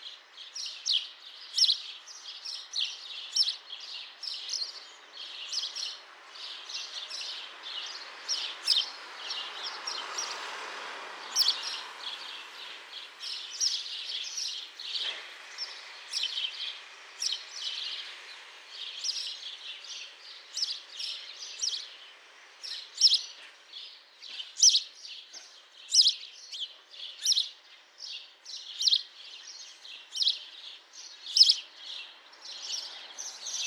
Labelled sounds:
Italian Sparrow (Passer italiae)